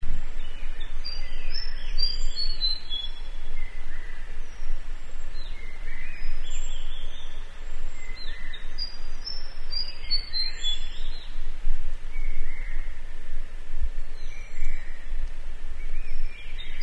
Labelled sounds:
White-throated Fantail (Rhipidura albicollis)
- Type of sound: song
- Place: Eaglenest Wildlife Sanctuary, Arunachal Pradesh, India
- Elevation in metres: 2250
- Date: 2011-04-17 06:00